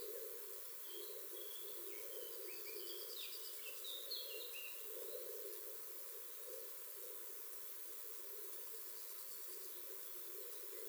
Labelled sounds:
Eurasian Blackcap (Sylvia atricapilla)
- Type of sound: song